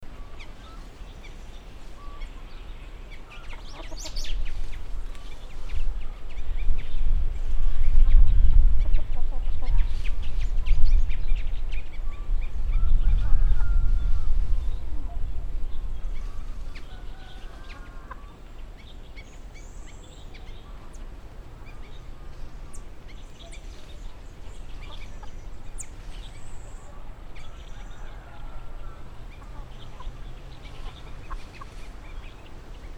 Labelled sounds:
Malagasy Bulbul (Hypsipetes madagascariensis)
- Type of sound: call
- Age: adult
- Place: Antsiranana Urban, Antsiranana Province, Madagascar
- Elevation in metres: 3
- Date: 2020-08-24 07:45